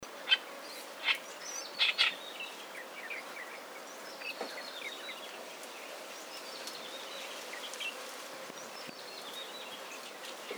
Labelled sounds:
Oriental Reed Warbler (Acrocephalus orientalis)
- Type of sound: song
- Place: Jin Tang Lake, Xiangshan District, Hsinchu City, Taiwan
- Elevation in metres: 0
- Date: 2014-05-08 16:07